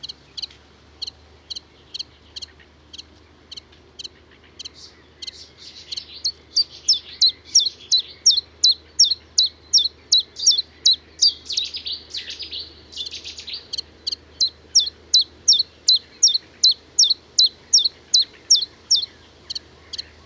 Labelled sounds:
Common Chiffchaff (Phylloscopus collybita)
- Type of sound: song
- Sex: male
- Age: adult
- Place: Arrondissement d’Ath (near Bernissart), Hainaut, Wallonia, Belgium
- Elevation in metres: 20
- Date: 2023-05-05 11:30
- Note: HPF 500Hz -6dB, +6dB